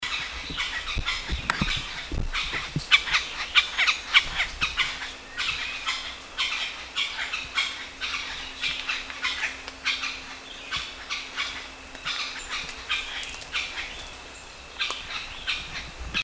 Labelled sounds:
Velasquez's Woodpecker (Melanerpes santacruzi)
- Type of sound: call
- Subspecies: dubius
- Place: Tikal National Park, Peten, Guatemala
- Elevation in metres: 240
- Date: 2013-03-10 11:30
- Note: Originally loaded as Golden-fronted Woodpecker but with the new taxonomy this should be Velasquez's Woodpecker